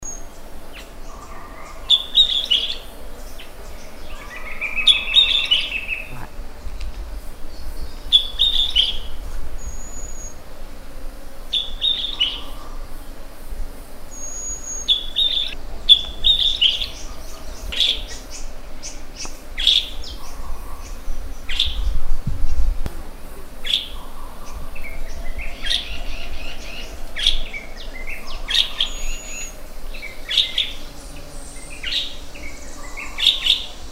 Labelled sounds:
Malagasy Bulbul (Hypsipetes madagascariensis)
- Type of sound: call, song
- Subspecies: madagascariensis
- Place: Berenty Reserve, Toliara Prov., Madagascar
- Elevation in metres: 160
- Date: 2013-12-11 11:00